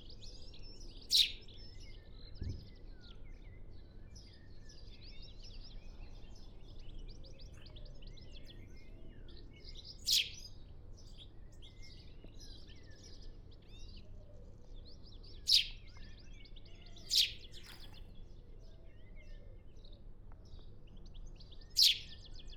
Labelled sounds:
Eurasian Tree Sparrow (Passer montanus)
- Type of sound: call